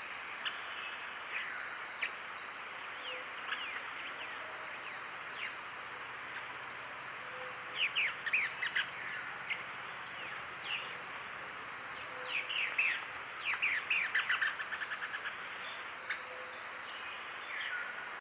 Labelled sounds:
Grey-headed Tanager (Eucometis penicillata)